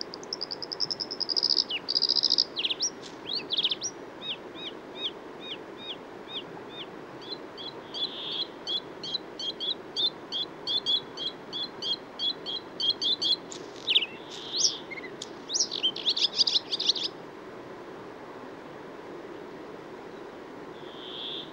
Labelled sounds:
Bluethroat (Luscinia svecica)
- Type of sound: song